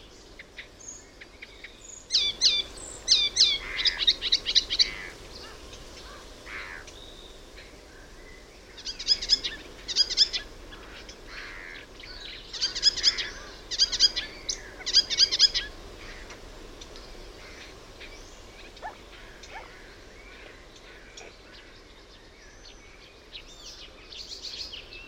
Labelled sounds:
Icterine Warbler (Hippolais icterina)
- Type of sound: song